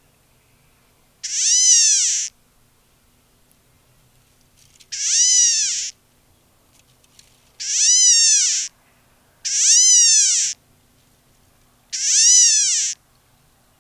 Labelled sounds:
California Gnatcatcher (Polioptila californica)
- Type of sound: call